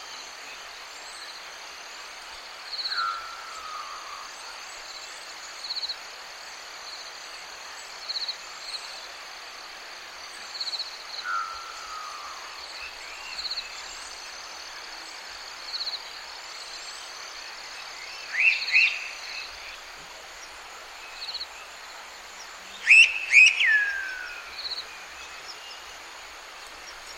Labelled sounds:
Piping Crow (Corvus typicus)